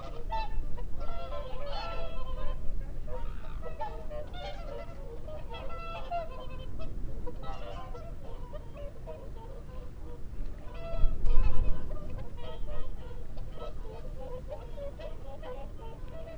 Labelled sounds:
Whooper Swan (Cygnus cygnus)